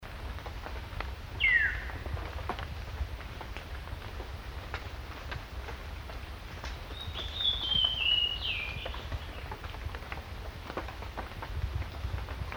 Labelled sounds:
Rufous Piha (Lipaugus unirufus)
- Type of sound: call
- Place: Rio Bravo Research Area, Orange Walk Dist., Belize
- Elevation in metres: 100
- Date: 1994-02-15
- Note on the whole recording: Natural calls/song. Active drip